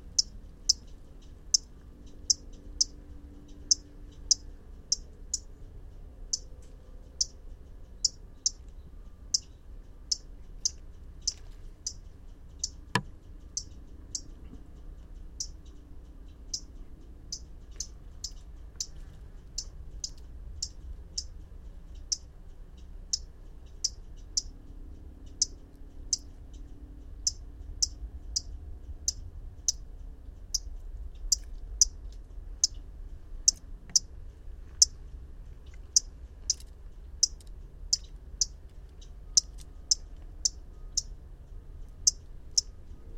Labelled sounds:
MacGillivray's Warbler (Geothlypis tolmiei)
- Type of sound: call